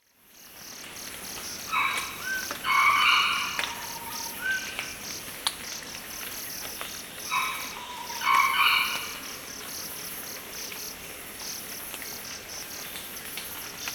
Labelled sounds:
Sri Lanka Junglefowl (Gallus lafayettii)
- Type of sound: song
- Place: Sinharaja Forest Reserve, Sri Lanka
- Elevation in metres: 650
- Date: 2014-05-31 08:30